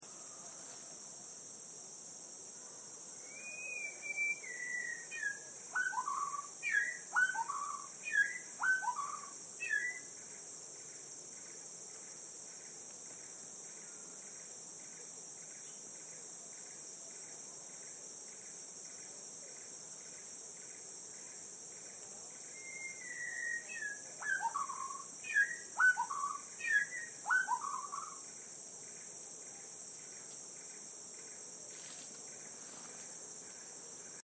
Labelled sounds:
White-crowned Shama (Copsychus stricklandii)
- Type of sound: song
- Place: Poring Hot Springs, Malaysia
- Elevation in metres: 520
- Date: 2015-03-13 13:00